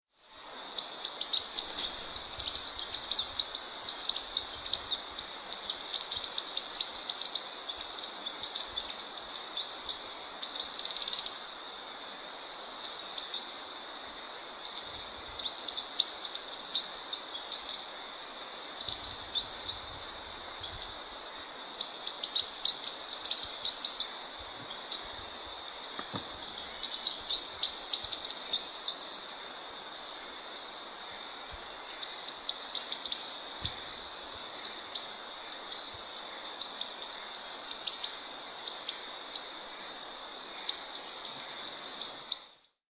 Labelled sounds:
Blue-backed Conebill (Conirostrum sitticolor)
- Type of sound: song
- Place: RNA El Colibrí del Sol, Páramo de Frontino, Antioquia, Colombia
- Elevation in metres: 3150
- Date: 2011-02-07 08:00